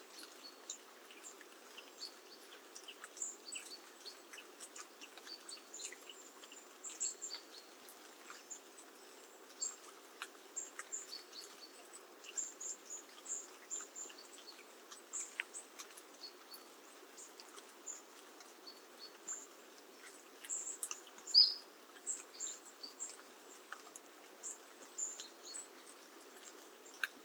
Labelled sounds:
Eurasian Nuthatch (Sitta europaea)
- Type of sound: call
- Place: Augsburg, Siebentischwald, east of past Behringer Hof, Germany
- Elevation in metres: 500
- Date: 2017-07-23 07:00